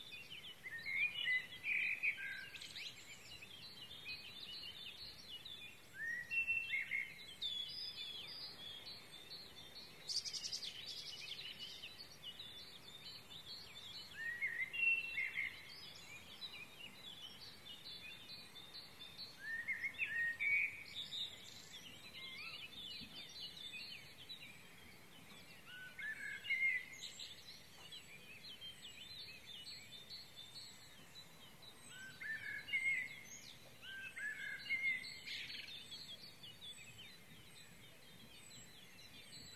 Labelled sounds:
Common Blackbird (Turdus merula)
- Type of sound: song